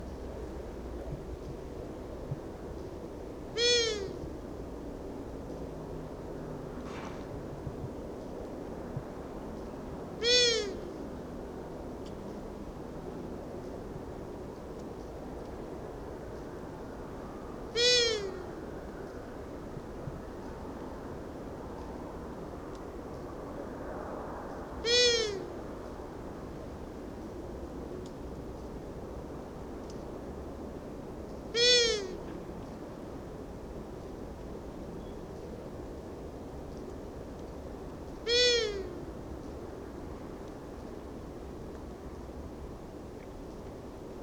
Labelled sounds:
Long-eared Owl (Asio otus)
- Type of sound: song
- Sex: female
- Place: Villepreux, Yvelines, Île-de-France, France
- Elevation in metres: 80
- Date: 2020-04-01 02:30